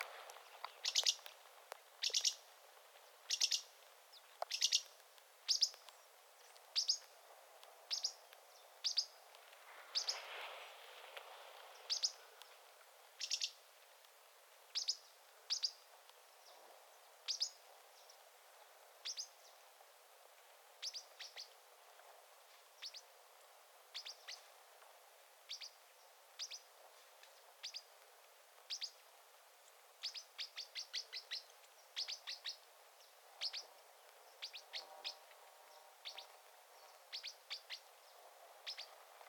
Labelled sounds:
Grey-hooded Parakeet (Psilopsiagon aymara)
- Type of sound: call, song
- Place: Padcaya (near Mecoya), José María Avilés, Departamento de Tarija, Bolivia
- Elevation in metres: 2300
- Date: 2021-07-07 07:24
- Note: two birds singing, perched in the top of a scrub